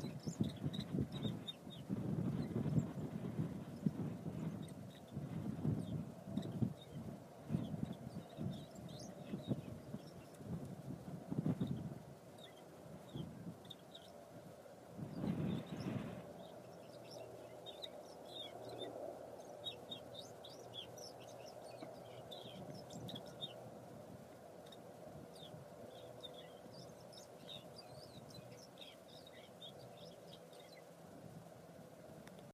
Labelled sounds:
Lapland Longspur (Calcarius lapponicus)
- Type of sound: song